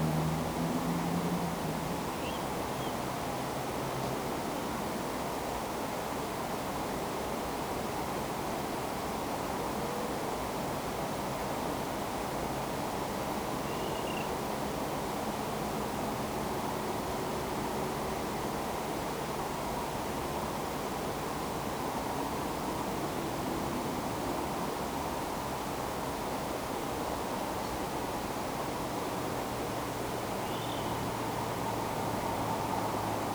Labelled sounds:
Water Rail (Rallus aquaticus)
- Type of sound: nocturnal flight call
- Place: Mouroux, Seine-et-Marne, Île-de-France, France
- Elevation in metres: 140
- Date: 2024-04-06 01:30